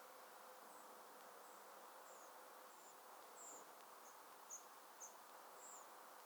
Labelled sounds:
Common Firecrest (Regulus ignicapilla)
- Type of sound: flight call
- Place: Arnhem, Arnhem, Gelderland, Netherlands
- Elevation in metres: 40
- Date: 2016-10-24 06:45
- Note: it was still pitch black outside